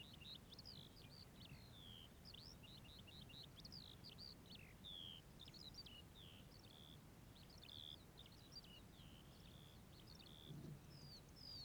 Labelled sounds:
Eurasian Skylark (Alauda arvensis)
- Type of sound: song